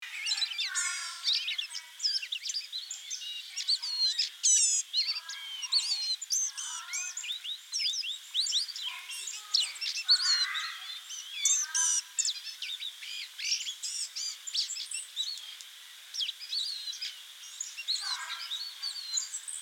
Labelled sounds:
Blue-grey Gnatcatcher (Polioptila caerulea)
- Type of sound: song
- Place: Wild River State Park, Chisago County, Minnesota, United States
- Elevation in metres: 260
- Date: 2014-05-10 18:00
- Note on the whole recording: Remarkable excited song and calls from 4 or 5 gnatcatchers chasing eachother through treetops in campground. Apparent Great Crested Flycatcher mimicry at 0:12.8. Filtered lower frequencies (<1.5kHz) heavily due to happy children (mine) yelling and laughing in the background. Recorded with Sony PCM-M10 and parabolic reflector